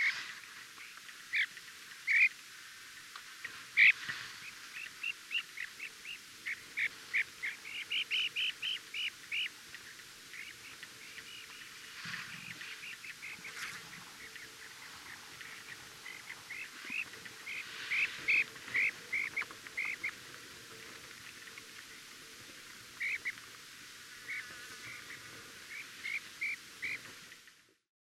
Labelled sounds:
Spike-heeled Lark (Chersomanes albofasciata)
- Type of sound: call